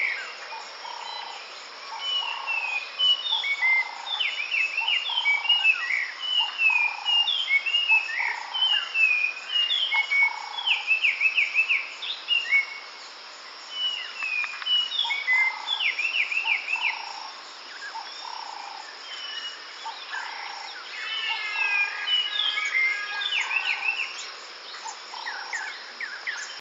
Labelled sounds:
Bearded Scrub Robin (Cercotrichas quadrivirgata)
- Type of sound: song